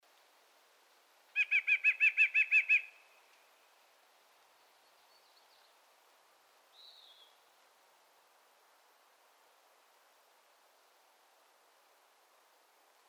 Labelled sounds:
White-breasted Nuthatch (Sitta carolinensis)
- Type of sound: call, song
- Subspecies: aculeata
- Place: Santa Ana River Valley, San Bernardino Mountains, United States
- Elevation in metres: 1900
- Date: 2001-06-03 17:25
- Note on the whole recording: Jenks Lake Road, East Flat; about 1900m; 2nd recording of this bird on this date; one song at start, then long gap to 3:02 for series of calls and periodic more songs; vocalizing while foraging